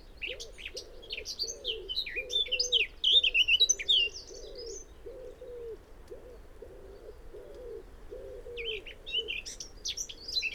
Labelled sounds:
Eurasian Blackcap (Sylvia atricapilla)
- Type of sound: song